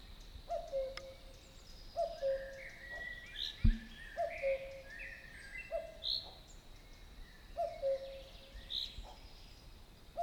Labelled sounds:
Common Cuckoo (Cuculus canorus)
- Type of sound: song